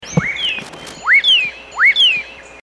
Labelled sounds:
Melodious Blackbird (Dives dives)
- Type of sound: song
- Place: Arenal Observatory Lodge, Fortuna, Costa Rica
- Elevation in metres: 750
- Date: 2019-07-16 07:00